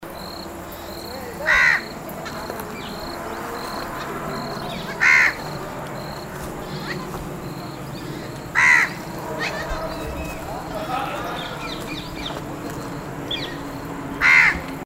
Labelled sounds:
House Crow (Corvus splendens)
- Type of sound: call
- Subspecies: zugmayeri
- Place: Sultanpur Bird Sanctuary, India
- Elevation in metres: 220
- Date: 2012-11-02 15:00